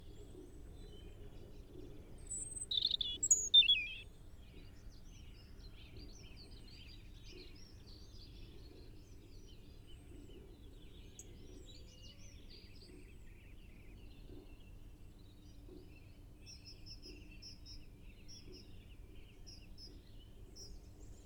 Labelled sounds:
European Robin (Erithacus rubecula)
- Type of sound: song
- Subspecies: melophilus
- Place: Ryedale District, (near Helperthorpe), North Yorkshire, England, United Kingdom
- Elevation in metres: 80
- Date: 2020-03-02 06:13